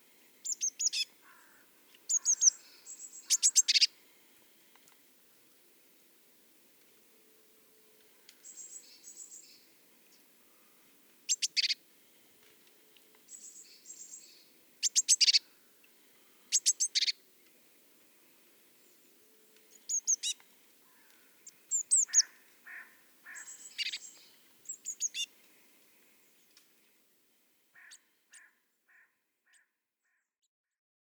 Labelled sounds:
Eurasian Blue Tit (Cyanistes caeruleus)
- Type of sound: song